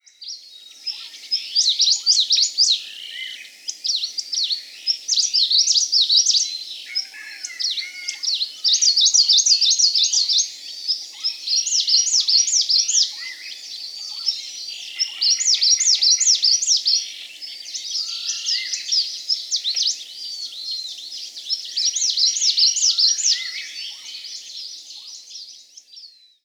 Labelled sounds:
Blyth's Leaf Warbler (Phylloscopus reguloides)
- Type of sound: song
- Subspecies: ticehursti
- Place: Doi Inthanon National Park, Summit, Thailand
- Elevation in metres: 2500
- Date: 2021-03-26 07:01